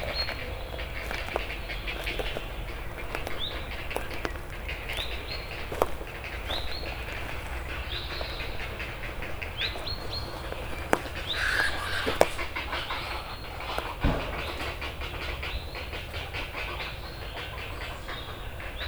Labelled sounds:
Grey Heron (Ardea cinerea)
- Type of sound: fledgling calls